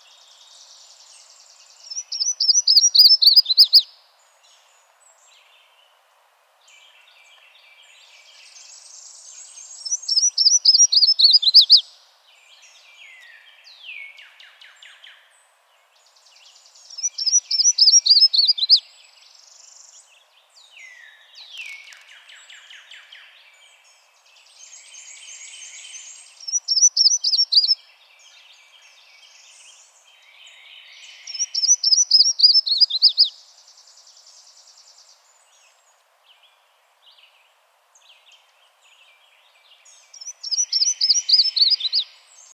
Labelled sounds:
Yellow-throated Warbler (Setophaga dominica)
- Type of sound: song